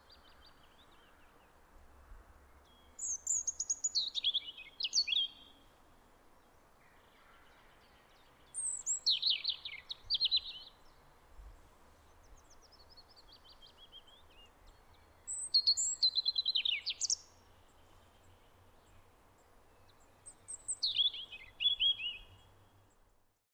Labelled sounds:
European Robin (Erithacus rubecula)
- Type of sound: call